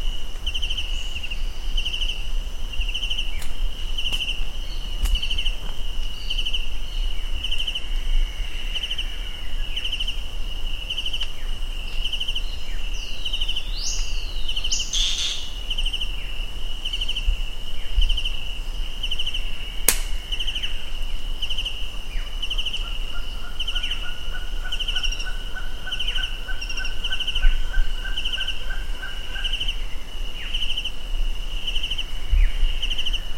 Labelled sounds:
White-collared Kite (Leptodon forbesi)
- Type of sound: song